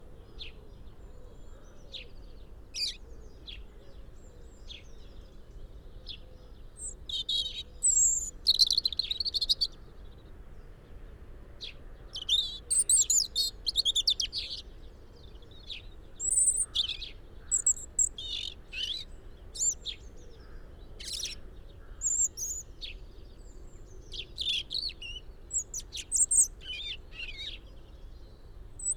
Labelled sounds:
European Robin (Erithacus rubecula)
- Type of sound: song
- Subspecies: melophilus
- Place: Ryedale District (near Helperthorpe), North Yorkshire, England, United Kingdom
- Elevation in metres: 80
- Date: 2020-01-15 08:36